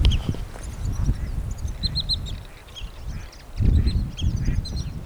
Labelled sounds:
Marsh Sandpiper (Tringa stagnatilis)
- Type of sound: flight call
- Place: Hortobágy, Balmazújváros District, Hajdú-Bihar, Hungary
- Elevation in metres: 90
- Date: 2012-04-21 16:15
- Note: Not modified. Three single calls, with Wood Sandpiper also calling. Marshy pond